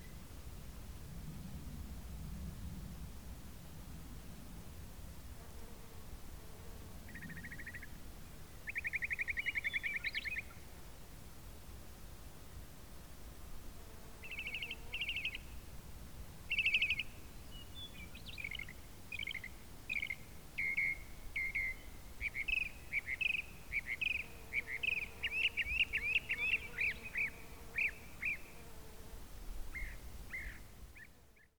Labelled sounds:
Northern Mockingbird (Mimus polyglottos)
- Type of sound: song